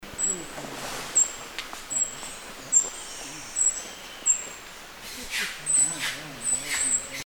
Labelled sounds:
Buff-faced Pygmy Parrot (Micropsitta pusio)
- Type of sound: call
- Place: Pokili Reserve, New Britain, Bismarck Archipelago, Papua New Guinea
- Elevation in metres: 10
- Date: 2008-08-11 10:00